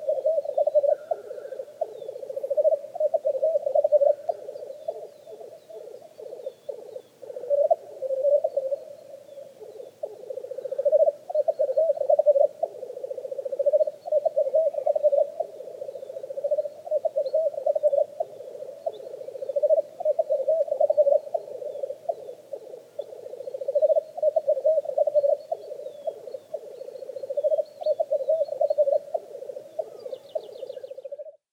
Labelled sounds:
Black Grouse (Lyrurus tetrix)
- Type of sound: song